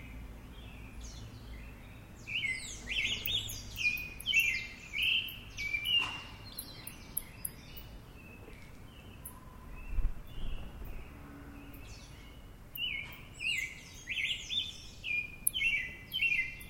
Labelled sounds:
Black-billed Thrush (Turdus ignobilis)
- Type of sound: dawn song